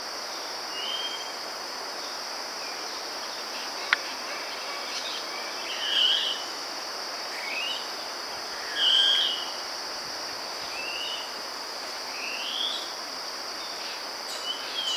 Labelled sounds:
Black-bibbed Monarch (Symposiachrus mundus)
- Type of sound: call, song
- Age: juvenile
- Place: Mt Waiwuli near Letwurung, East Babar, Maluku Barat Daya, Maluku, Indonesia
- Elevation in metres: 300
- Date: 2011-08-11 09:00
- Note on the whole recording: Chupping notes are the Rhipidura